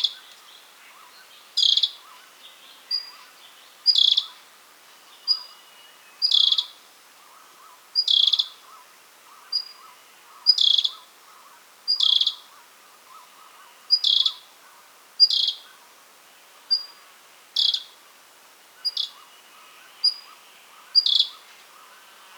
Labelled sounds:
Little Pied Flycatcher (Ficedula westermanni)